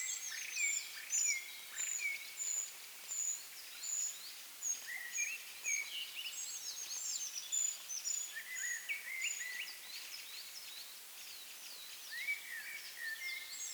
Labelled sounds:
Hazel Grouse (Tetrastes bonasia)
- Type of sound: song